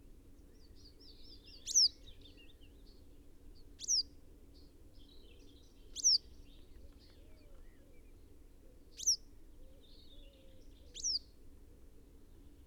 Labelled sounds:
Western Yellow Wagtail (Motacilla flava)